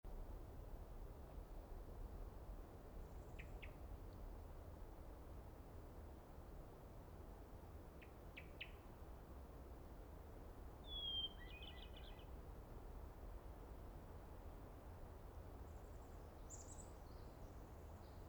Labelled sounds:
Hermit Thrush (Catharus guttatus)
- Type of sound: song
- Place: Skamania County, Washington, United States
- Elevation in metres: 1000
- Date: 2017-06-29 15:55
- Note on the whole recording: An excerpt from a longer soundscape. I'd been hearing Hermit Thrushes in the distance throughout the morning as I sat listening, but after many hours of patient listening, one lone male decided to land nearby and deliver this beautiful song. It begins with a few short announcement chirps, but then launches into song, varying in volume based on what I assume is the direction he is facing relative to the mics. Geophony: high canopy wind through tall Douglas and Grand Firs, slight distant water wash from a meltwater some distance away. Temperature: ~77° F Down-mixed to stereo from a Double Mid-Side original, the only modification to this recording is a slight gain boost (+3dB)